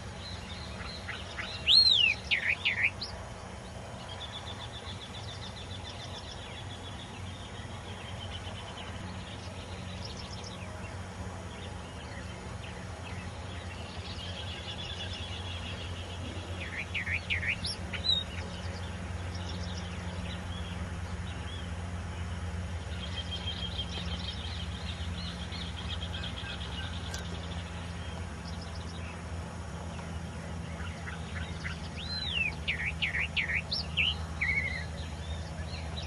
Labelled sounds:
Chalk-browed Mockingbird (Mimus saturninus)
- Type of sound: song